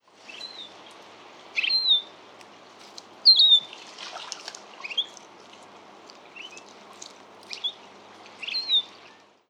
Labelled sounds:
Pine Grosbeak (Pinicola enucleator)
- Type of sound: call
- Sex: female, male
- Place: Tavasten, Umeå Municipality, Västerbottens län, Sweden
- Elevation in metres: 10
- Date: 2021-10-28 10:00